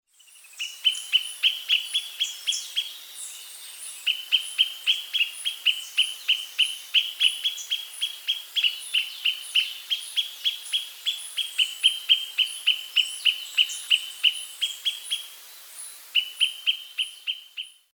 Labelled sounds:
Smoke-colored Pewee (Contopus fumigatus)
- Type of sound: call
- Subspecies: ardosiacus
- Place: Napo: 'Cabañas San Isidro', 1-2 km SW Cosanga, Ecuador
- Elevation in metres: 2050